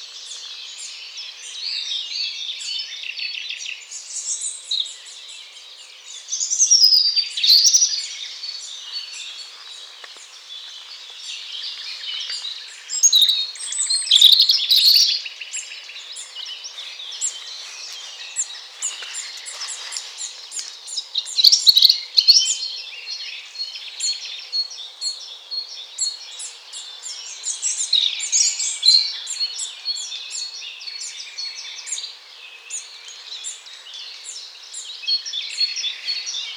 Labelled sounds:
Common Chaffinch (Fringilla coelebs)